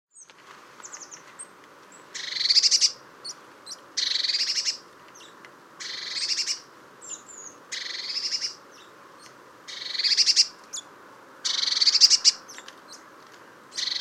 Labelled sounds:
Eurasian Blue Tit (Cyanistes caeruleus)
- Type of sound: call, flight call
- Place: Paardenschor, Kallo, Oost-Vlaanderen, Belgium
- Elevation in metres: 0
- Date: 2018-01-30 14:00